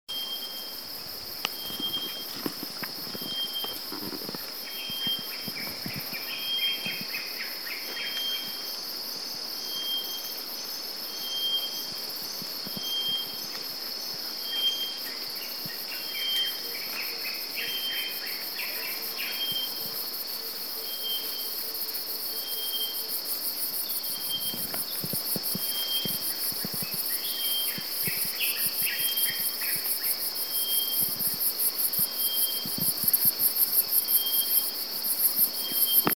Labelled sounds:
Black-faced Rufous Warbler (Bathmocercus rufus)
- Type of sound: song
- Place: Kinkiizi, Kanungu, Western Region, Uganda
- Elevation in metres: 1600
- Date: 2015-07-15 10:39